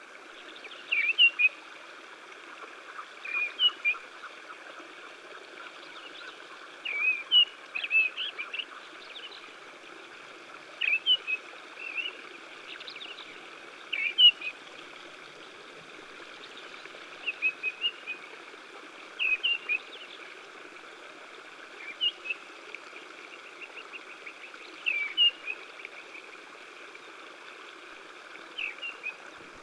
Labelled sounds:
Common Rock Thrush (Monticola saxatilis)
- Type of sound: song
- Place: Tadzhyzaray, Kazakhstan
- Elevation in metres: 815
- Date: 2011-04-19 06:54